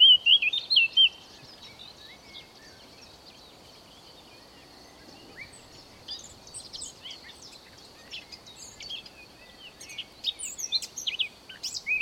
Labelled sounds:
Eurasian Blackcap (Sylvia atricapilla)
- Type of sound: song